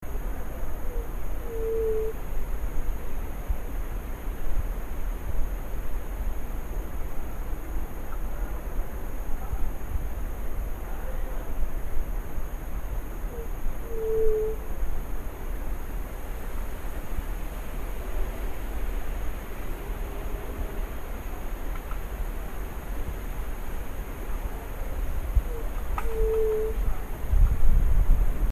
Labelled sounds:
White-tipped Dove (Leptotila verreauxi)
- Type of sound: song
- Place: Parque Municipal da Lagoa do Peri, Florianópolis, Santa Catarina, Brazil
- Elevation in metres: 30
- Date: 2010-03-10